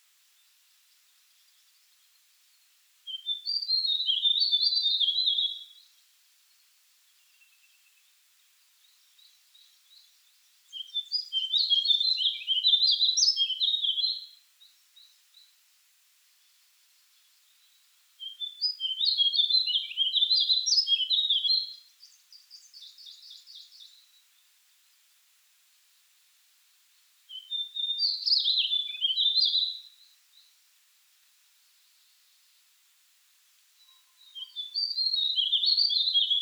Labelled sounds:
Slaty-backed Flycatcher (Ficedula erithacus)
- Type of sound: song